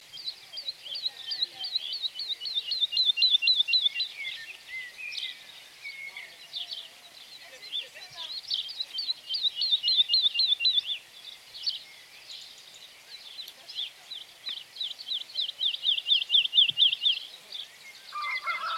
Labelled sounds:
Woodlark (Lullula arborea)
- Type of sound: song
- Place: Liglet, Vienne, Nouvelle-Aquitaine, France
- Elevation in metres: 120
- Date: 2020-06-28 12:30